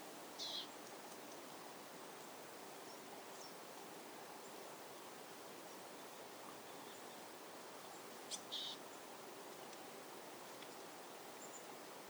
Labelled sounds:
Common Kestrel (Falco tinnunculus)
- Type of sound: call